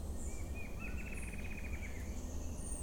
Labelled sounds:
Rufous-margined Antwren (Herpsilochmus rufimarginatus)
- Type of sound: song
- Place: São Lourenço da Serra, São Lourenço da Serra, São Paulo, Brazil
- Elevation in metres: 800
- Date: 2018-10-07 06:17